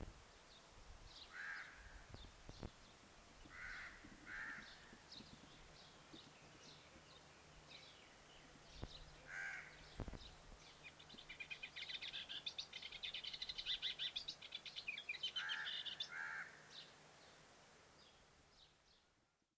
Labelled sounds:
Sykes's Warbler (Iduna rama)
- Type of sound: song